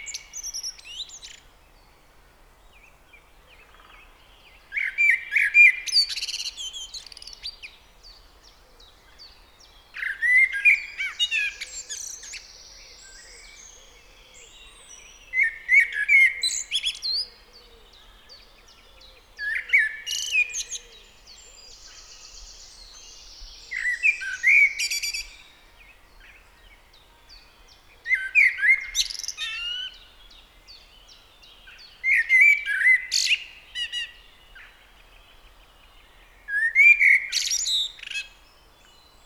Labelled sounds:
Common Blackbird (Turdus merula)
- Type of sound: song